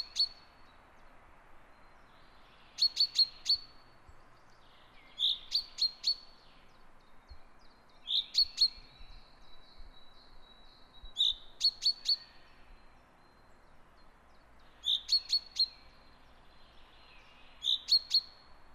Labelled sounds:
Common Chaffinch (Fringilla coelebs)